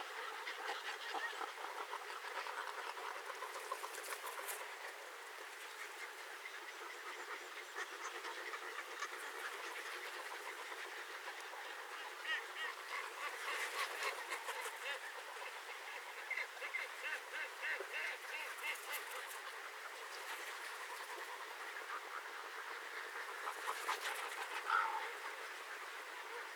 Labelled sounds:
Antarctic Petrel (Thalassoica antarctica)